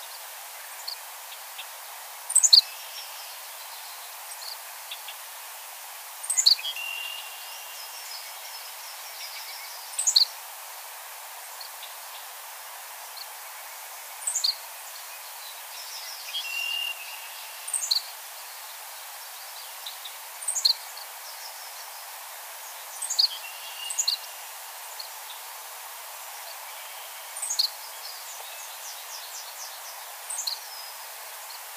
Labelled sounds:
Henslow's Sparrow (Centronyx henslowii)
- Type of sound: song